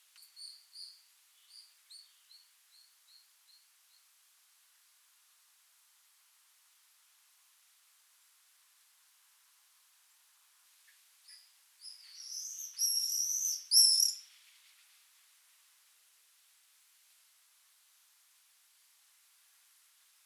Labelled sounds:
Common Swift (Apus apus)
- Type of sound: song